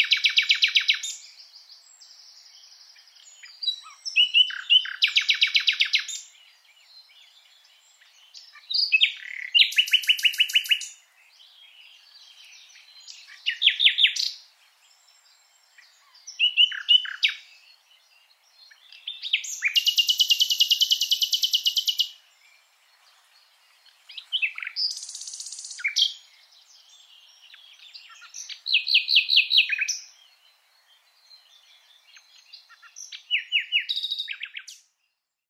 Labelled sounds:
Common Nightingale (Luscinia megarhynchos)
- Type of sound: song